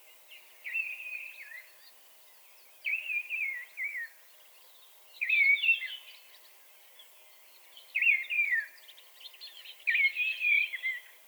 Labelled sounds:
Mistle Thrush (Turdus viscivorus)
- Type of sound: song